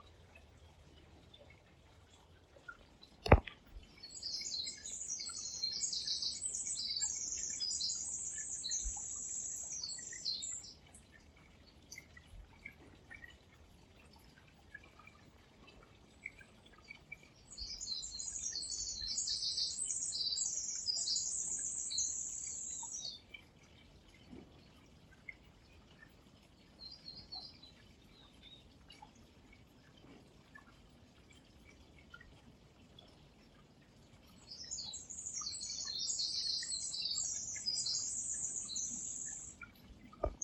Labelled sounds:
Pacific Wren (Troglodytes pacificus)
- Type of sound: song
- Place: Glenbrook, Douglas County, Nevada, United States
- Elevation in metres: 2200
- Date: 2021-07-07 08:00